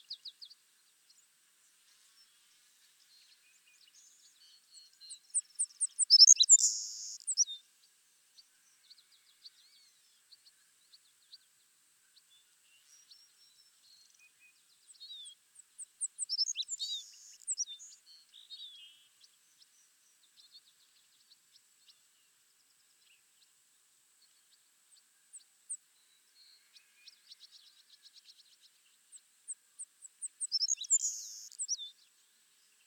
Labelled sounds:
Savannah Sparrow (Passerculus sandwichensis)
- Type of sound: song